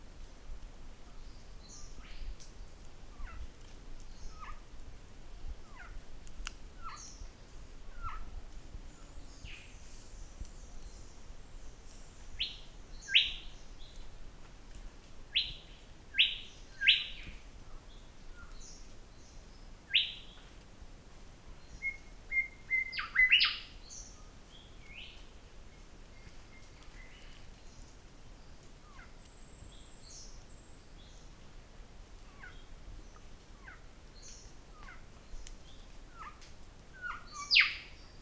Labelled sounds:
Mangrove Golden Whistler (Pachycephala melanura)
- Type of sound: song
- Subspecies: dahli
- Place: Restorf Island, Kimbe Bay, New Britain, Papua New Guinea
- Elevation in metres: 0
- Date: 2015-04-17 08:30
- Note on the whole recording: Singing from thicket in understory of small limestone islet